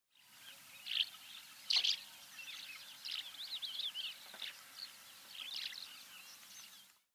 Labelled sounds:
Foxy Lark (Calendulauda alopex)
- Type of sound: call
- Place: Engikaret Lark plains, Arusha, Tanzania
- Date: 2019-10-30 07:30